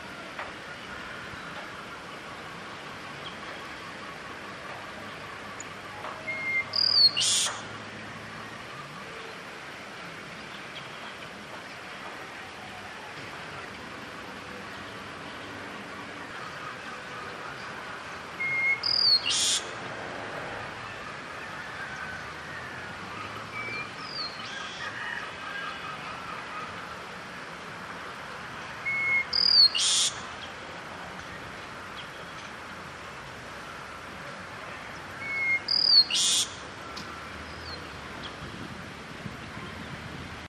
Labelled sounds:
Peruvian Meadowlark (Leistes bellicosus)
- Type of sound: song